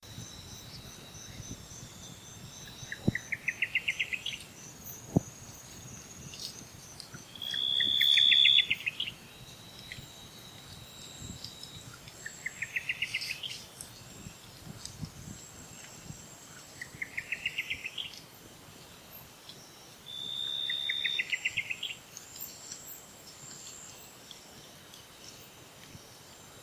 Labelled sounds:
Buff-collared Nightjar (Antrostomus ridgwayi)
- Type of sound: call
- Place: Francisco Morazan, Honduras
- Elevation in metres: 140
- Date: 2014-02-02 18:30